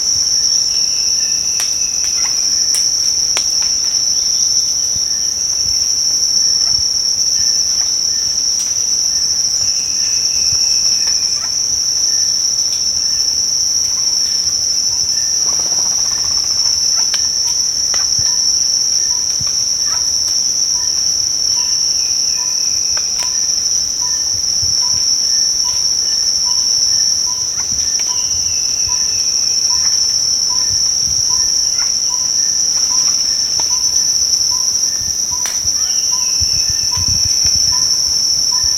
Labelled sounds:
Chestnut-winged Starling (Onychognathus fulgidus)
- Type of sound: call